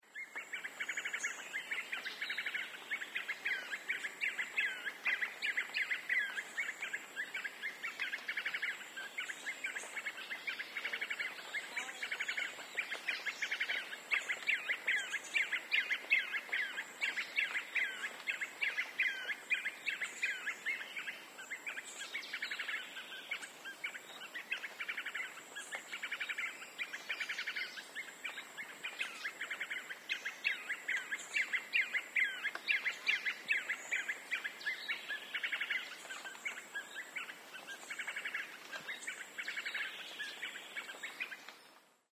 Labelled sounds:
White-fronted Nunbird (Monasa morphoeus)
- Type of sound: song?
- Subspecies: grandior
- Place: Las Delicias, Nicaragua
- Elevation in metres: 0